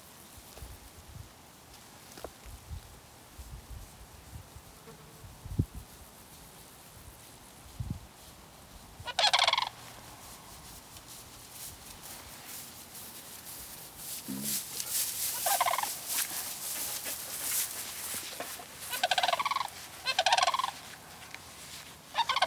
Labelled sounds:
Sandhill Crane (Antigone canadensis)
- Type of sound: call